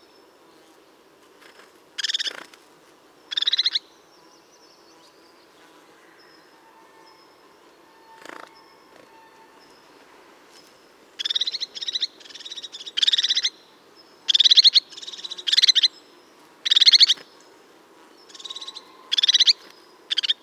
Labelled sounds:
European Crested Tit (Lophophanes cristatus)
- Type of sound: call